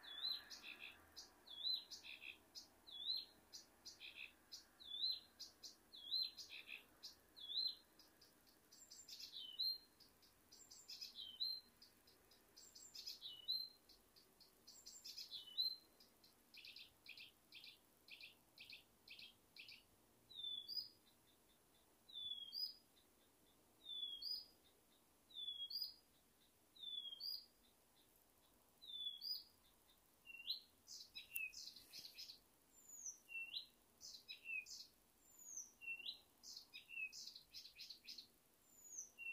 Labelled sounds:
Blyth's Reed Warbler (Acrocephalus dumetorum)
- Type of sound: song